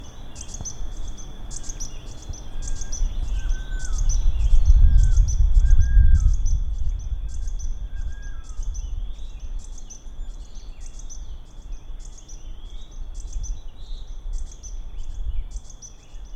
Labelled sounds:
Golden-headed Quetzal (Pharomachrus auriceps)
- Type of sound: song
- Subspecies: auriceps
- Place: Retiro, Antioquia, Colombia
- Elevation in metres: 2500
- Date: 2022-12-22 05:49